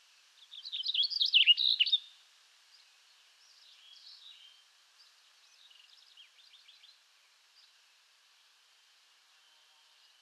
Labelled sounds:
Cassin's Finch (Haemorhous cassinii)